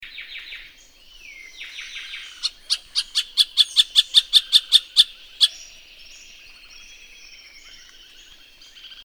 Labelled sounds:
Little Woodpecker (Veniliornis passerinus)
- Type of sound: call
- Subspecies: agilis
- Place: Nuevo Paraiso, Zamora-Chinchipe, Ecuador
- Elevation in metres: 940
- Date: 2011-08-14 07:20
- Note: calls from a male bird in response to playback